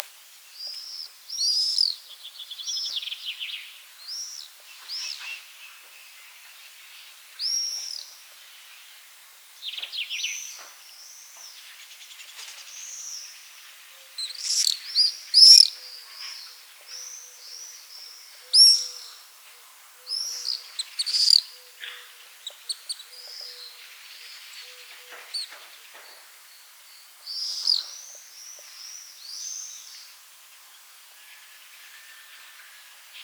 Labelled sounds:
Common Swift (Apus apus)
- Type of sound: call, flight call
- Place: Hyères, Var, Provence-Alpes-Côte d'Azur, France
- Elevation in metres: 60
- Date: 2017-06-21 07:00